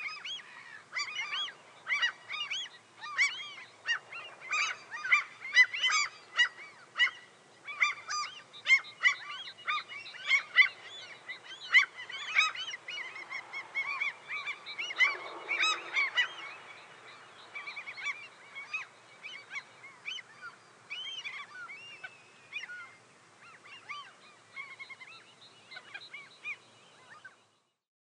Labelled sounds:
Common Gull (Larus canus)
- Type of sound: call